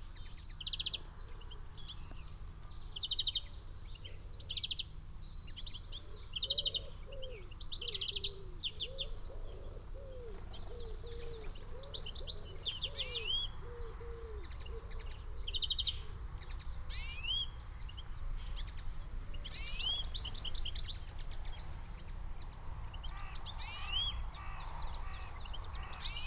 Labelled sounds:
European Goldfinch (Carduelis carduelis)